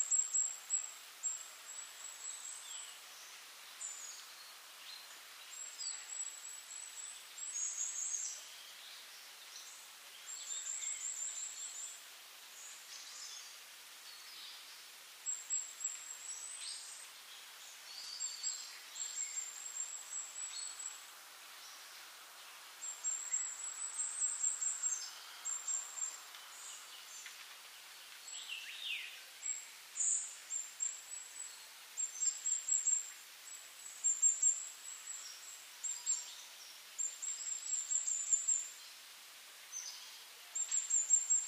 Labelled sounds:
Common Firecrest (Regulus ignicapilla)